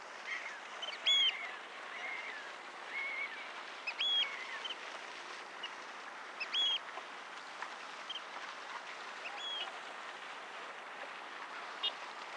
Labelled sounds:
Eurasian Oystercatcher (Haematopus ostralegus)
- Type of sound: call
- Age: adult
- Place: Dahab, South Sinai Governorate, Lagoon and surrounding wasteland, Egypt
- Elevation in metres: 10
- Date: 2024-03-02 15:19
- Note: A single bird present for days